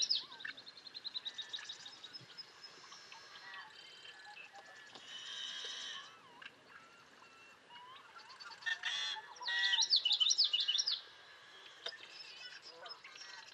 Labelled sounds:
Common Yellowthroat (Geothlypis trichas)
- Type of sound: song